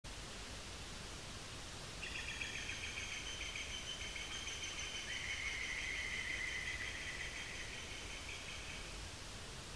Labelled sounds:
Iberian Green Woodpecker (Picus sharpei)
- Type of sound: call
- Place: embalse del gergal, sevilla, andalucía, Spain
- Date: 2016-03-04